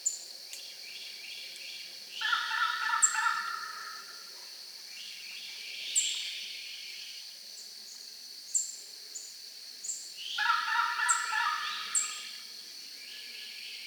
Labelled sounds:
American Crow (Corvus brachyrhynchos)
- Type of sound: call
- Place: Goethe State Park, Levy County, Florida, United States
- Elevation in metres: 20
- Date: 2022-03-16 07:17